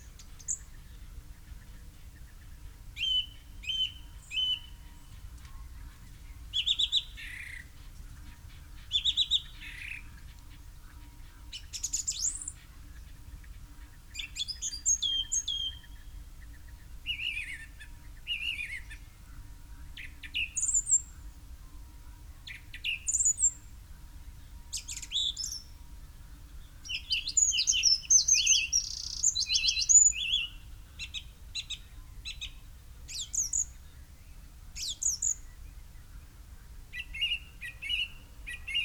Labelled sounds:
Song Thrush (Turdus philomelos)
- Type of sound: song